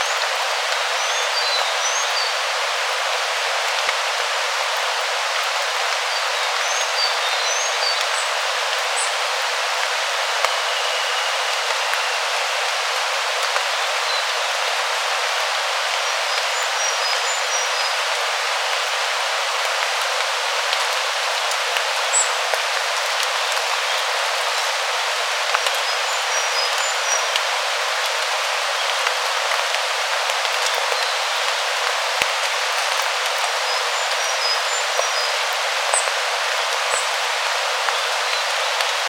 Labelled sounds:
Asian Brown Flycatcher (Muscicapa dauurica)